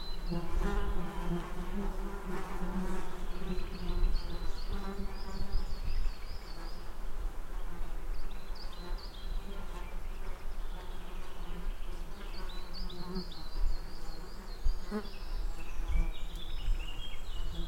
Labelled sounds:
Hazel Grouse (Tetrastes bonasia)
- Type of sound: call